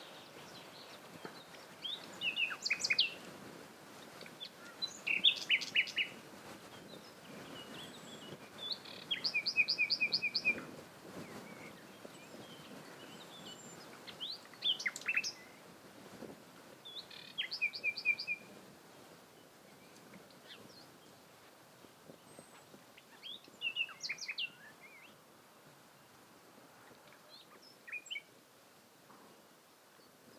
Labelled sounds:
Common Nightingale (Luscinia megarhynchos)
- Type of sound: song